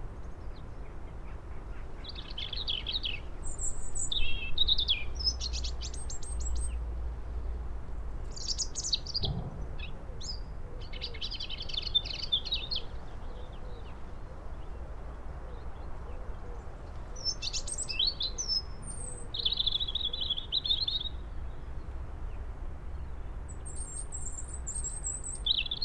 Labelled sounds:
European Robin (Erithacus rubecula)
- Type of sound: song